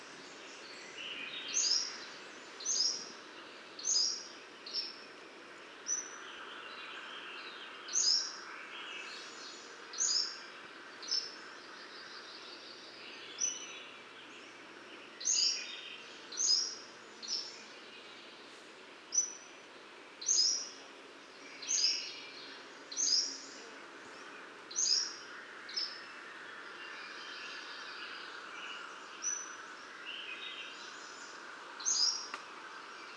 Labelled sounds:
Pacific-slope Flycatcher (Empidonax difficilis)
- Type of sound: song
- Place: John Prince Research Forest, Canada
- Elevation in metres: 750
- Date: 2022-06-15 06:30